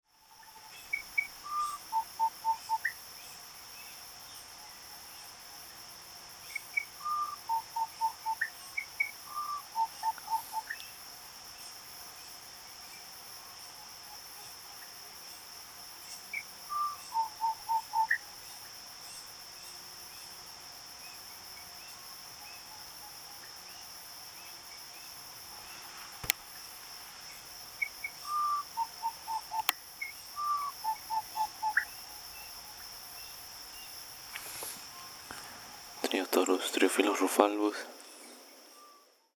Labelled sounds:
Rufous-and-white Wren (Thryophilus rufalbus)
- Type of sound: song
- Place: Parque Nacional El Imposible, El Salvador
- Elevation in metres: 800
- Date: 2015-09-12 11:00